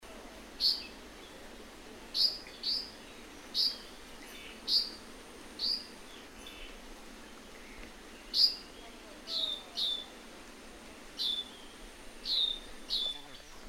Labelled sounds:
Grey-headed Bulbul (Brachypodius priocephalus)
- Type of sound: call, song
- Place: Pale-Velsao, Goa, India
- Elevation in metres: 10
- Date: 2015-07-26 09:30
- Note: more then two birds were calling. Last five notes are different from first calls.May be different sexes(?)